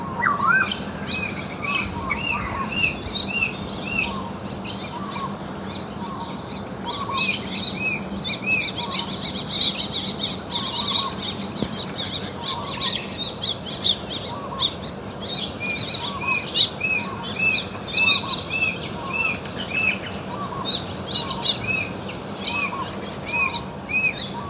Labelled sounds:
Grey Goshawk (Accipiter novaehollandiae)
- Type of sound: call
- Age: adult
- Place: Charles Darwin University, Darwin Municipality, Northern Territory, Australia
- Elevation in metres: 10
- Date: 2021-05-03 06:45
- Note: one of two adult birds in same tree, seemed to be involved in courtship behaviour